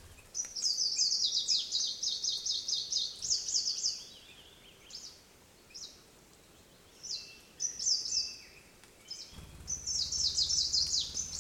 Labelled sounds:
Greenish Warbler (Phylloscopus trochiloides)
- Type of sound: song